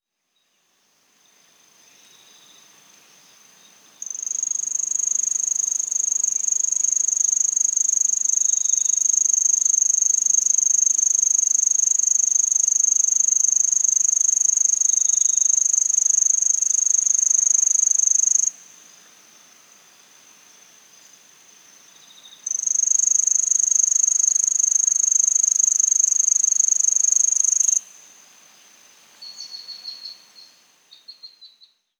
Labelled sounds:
Gold Bell (Svistella bifasciata)
- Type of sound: calling song
- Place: Haiwan Forest Park, Fengxian, Shanghai, China
- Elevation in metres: 0
- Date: 2022-09-25 13:21